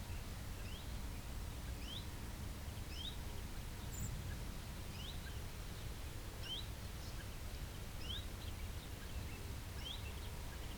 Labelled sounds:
Common Chiffchaff (Phylloscopus collybita)
- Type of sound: call